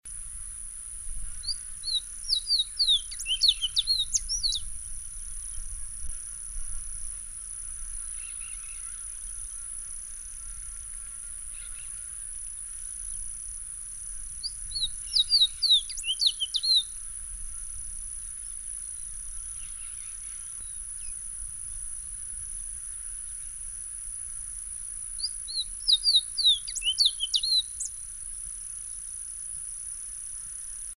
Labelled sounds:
Ruddy-breasted Seedeater (Sporophila minuta)
- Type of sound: song
- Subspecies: minuta
- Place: Iracoubo, savane Trou Poissons, French Guiana
- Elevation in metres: 60
- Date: 2012-07-06 09:03